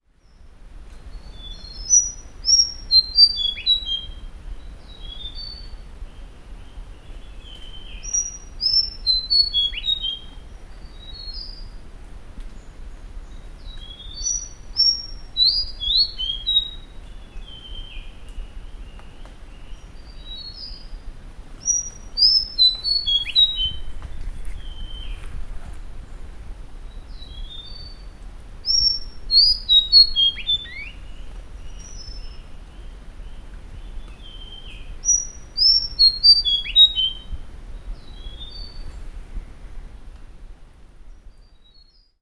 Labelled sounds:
Sulawesi Fantail (Rhipidura teysmanni)
- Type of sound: song
- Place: Sulawesi, Lore Lindu, mid levels, Anaso Trail, North Lore, Poso, Indonesia
- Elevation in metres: 2100
- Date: 2014-09-20 10:00